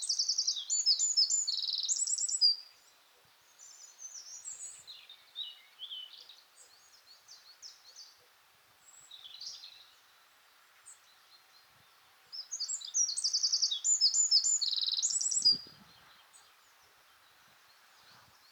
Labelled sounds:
Eurasian Wren (Troglodytes troglodytes)
- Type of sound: song